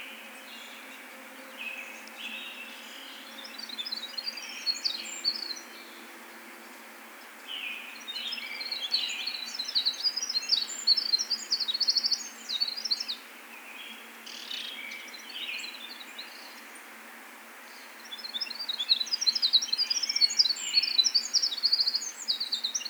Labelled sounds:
Winter Wren (Troglodytes hiemalis)
- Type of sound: song